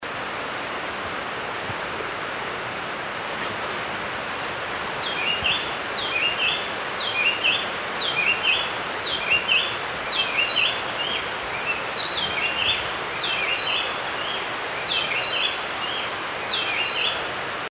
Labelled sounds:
Grey-breasted Wood Wren (Henicorhina leucophrys)
- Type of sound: song
- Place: Antioquia: Páramo de Frontino, Colombia
- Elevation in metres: 2600
- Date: 2004-08-17 06:12
- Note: Tape ref. B 97-99